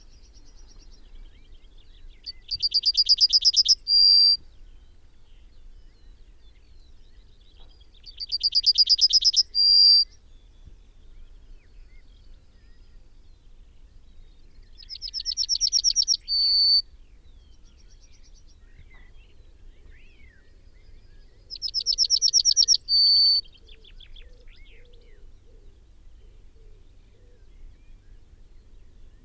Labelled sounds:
Yellowhammer (Emberiza citrinella)
- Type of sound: song
- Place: Ryedale District (near Helperthorpe), North Yorkshire, England, United Kingdom
- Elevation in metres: 80
- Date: 2012-05-30 07:26